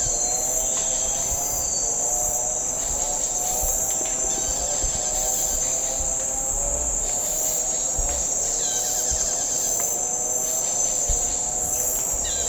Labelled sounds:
Ashy Tailorbird (Orthotomus ruficeps)
- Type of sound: call
- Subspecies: concinnus
- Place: Siberut Selatan, Kabupaten Kepulauan Mentawai, Sumatera Barat, Indonesia
- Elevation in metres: 30
- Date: 2018-03-07 08:55
- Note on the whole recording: Unknown chattering call, accelerating with a different introductory note. Unseen bird. Identified 23 August 2018 from comparisons to other recordings